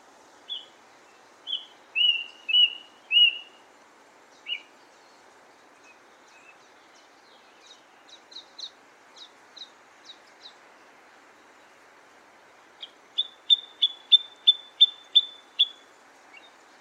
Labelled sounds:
Song Thrush (Turdus philomelos)
- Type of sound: song